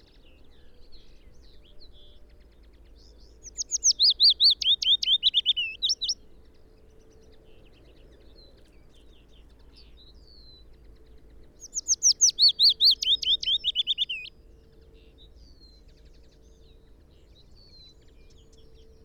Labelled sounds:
Willow Warbler (Phylloscopus trochilus)
- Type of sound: song